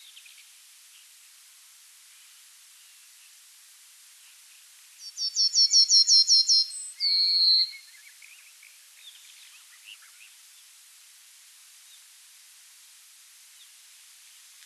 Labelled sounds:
Pine Bunting (Emberiza leucocephalos)
- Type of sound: song